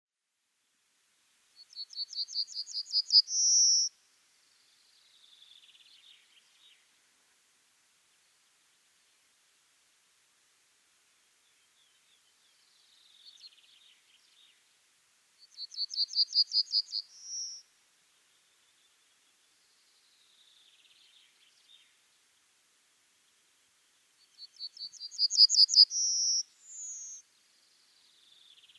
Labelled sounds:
Yellowhammer (Emberiza citrinella)
- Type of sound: song
- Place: Adazu poligons, Francu kurgans, Latvia
- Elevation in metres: 20
- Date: 2008-06-22 08:30